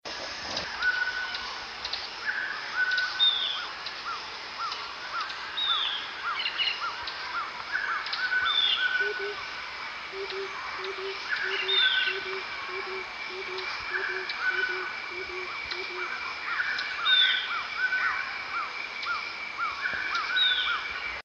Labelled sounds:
Black-throated Antbird (Myrmophylax atrothorax)
- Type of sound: alarm call
- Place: Parque Estadual Chandless, Santa Rosa do Purus, Acre, Brazil
- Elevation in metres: 260
- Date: 2008-08-03 8:07
- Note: DCB 622-7Bv